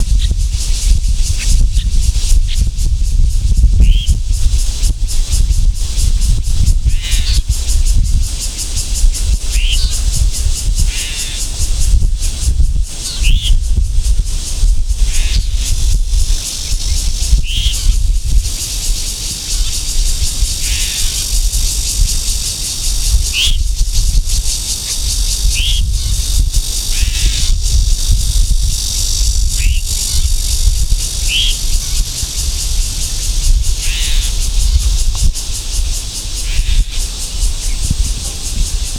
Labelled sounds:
Chestnut-tailed Starling (Sturnia malabarica)
- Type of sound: call
- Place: 貴子坑大排, Taiwan
- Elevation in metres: 0
- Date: 2023-07-15 08:15